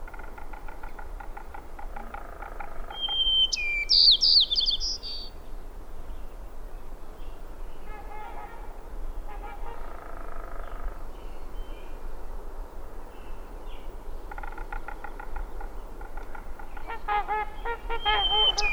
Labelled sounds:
White-crowned Sparrow (Zonotrichia leucophrys)
- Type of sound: song